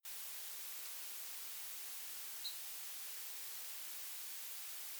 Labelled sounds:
Ortolan Bunting (Emberiza hortulana)
- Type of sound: flight call, nocturnal flight call
- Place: Arnhem, Arnhem, Gelderland, Netherlands
- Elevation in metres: 10
- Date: 2017-08-22 02:05